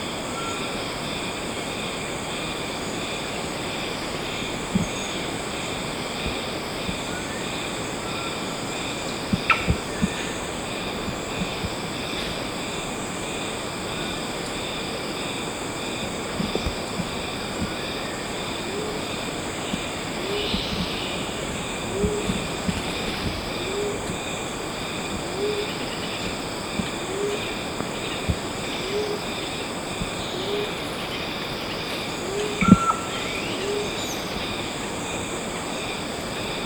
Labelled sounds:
White-necked Myna (Streptocitta albicollis)
- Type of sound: call